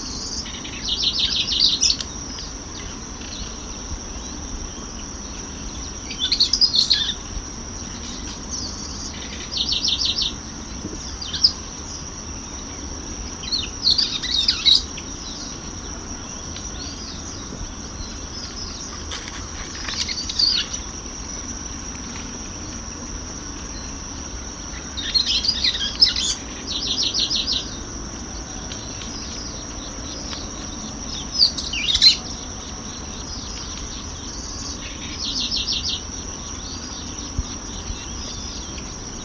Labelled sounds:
Pallas's Grasshopper Warbler (Helopsaltes certhiola)
- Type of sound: subsong
- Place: Lat Krabang, Thailand
- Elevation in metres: 0
- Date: 2019-11-26 17:00